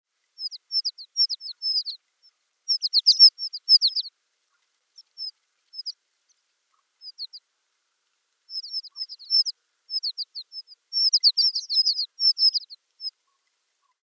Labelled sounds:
Horned Lark (Eremophila alpestris)
- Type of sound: alarm call
- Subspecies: flava
- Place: Gmina Konstancin-Jeziorna (near Obory), piaseczyński, mazowieckie, Poland
- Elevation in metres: 80
- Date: 2017-01-17 13:00
- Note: Present about 25 birds